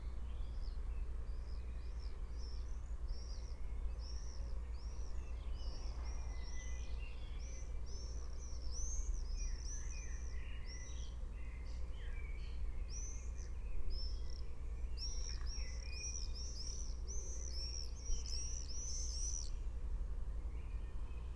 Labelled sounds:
Common Swift (Apus apus)
- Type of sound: flight call
- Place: Great Britain, North Yorkshire, England, United Kingdom
- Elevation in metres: 30
- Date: 2020-05-28 17:30